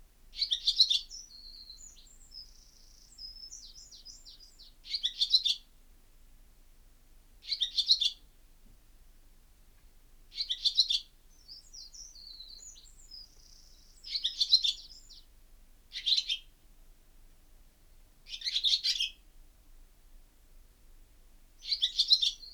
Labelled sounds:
Barn Swallow (Hirundo rustica)
- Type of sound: song